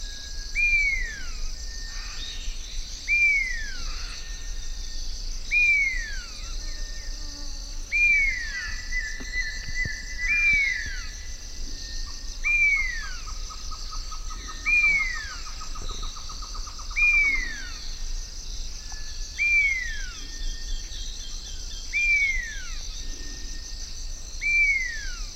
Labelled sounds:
Dusky-tailed Flatbill (Ramphotrigon fuscicauda)
- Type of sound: call, dawn song
- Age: adult
- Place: 7km north of Sta. Rosa del Abuná, Departamento de Pando, Bolivia
- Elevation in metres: 190
- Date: 2021-10-06 07:51
- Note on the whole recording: This call started a few minutes after playback of its song. This species responds on playback by stopping singing and in general it backs off